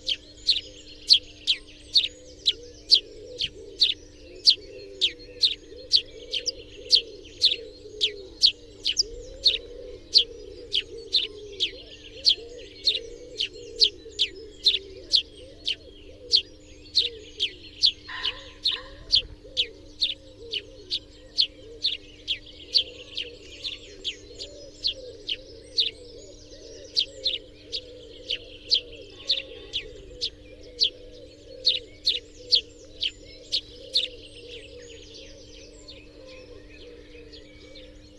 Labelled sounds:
Eurasian Tree Sparrow (Passer montanus)
- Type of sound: call